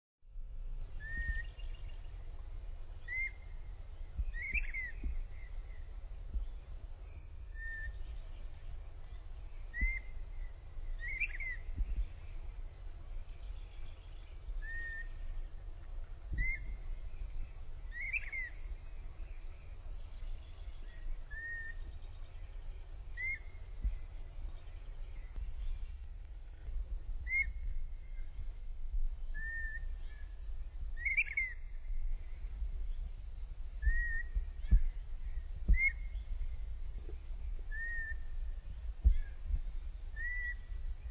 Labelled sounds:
Swainson's Flycatcher (Myiarchus swainsoni)
- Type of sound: song
- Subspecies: ferocior
- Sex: female, male
- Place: Colonia Nueva Gambach, Itapúa, Paraguay
- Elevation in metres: 180
- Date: 2001-10-03 18:30
- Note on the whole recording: Songs of a flycatcher of unknown sex, perched in a treetop. Mostly native forest in a private reserve